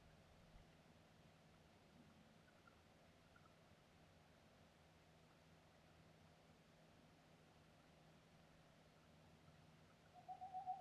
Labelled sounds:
Boreal Owl (Aegolius funereus)
- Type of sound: song